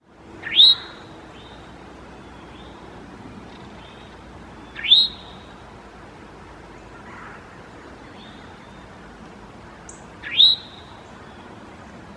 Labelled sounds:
Eastern Towhee (Pipilo erythrophthalmus)
- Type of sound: call
- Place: White Clay Creek Preserve, Chester County, Pennsylvania, United States
- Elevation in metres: 40
- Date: 2016-03-08 08:30